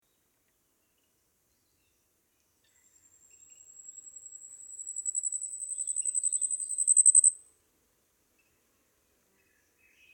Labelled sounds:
Asian Stubtail (Urosphena squameiceps)